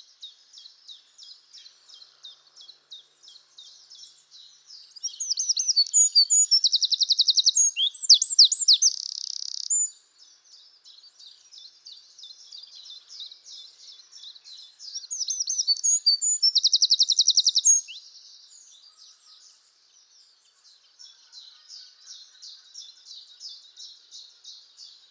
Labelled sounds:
Eurasian Wren (Troglodytes troglodytes)